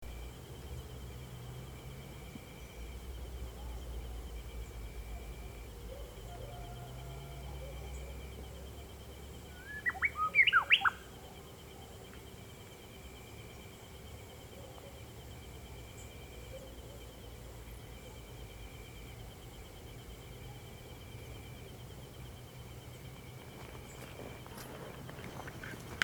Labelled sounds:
Whiskered Wren (Pheugopedius mystacalis)
- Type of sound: call
- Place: Guayabal de Síquima, Cundinamarca, Colombia
- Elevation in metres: 1600
- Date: 2014-12-27 10:00